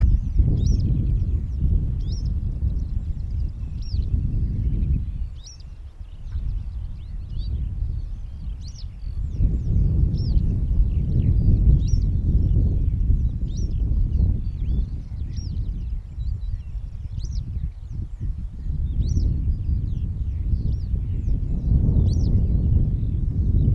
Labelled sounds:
Western Yellow Wagtail (Motacilla flava)
- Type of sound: flight call
- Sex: male
- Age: adult
- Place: Kuyucuk, Arpaçay, Kars, Turkey
- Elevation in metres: 1600
- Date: 2022-07-06 10:30
- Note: The adult male is defending his nesting area